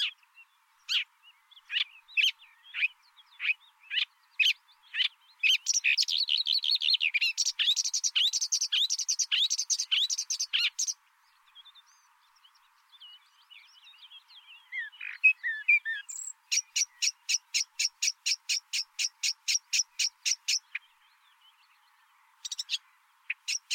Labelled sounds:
Marsh Warbler (Acrocephalus palustris)
- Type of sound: song